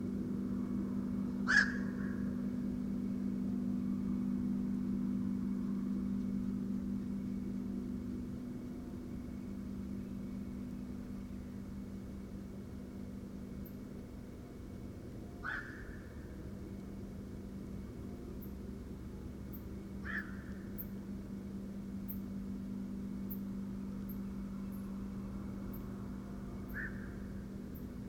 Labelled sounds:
Black-crowned Night Heron (Nycticorax nycticorax)
- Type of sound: nocturnal flight call
- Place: Saint-Junien, Haute-Vienne, Nouvelle-Aquitaine, France
- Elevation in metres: 220
- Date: 2021-08-24 02:04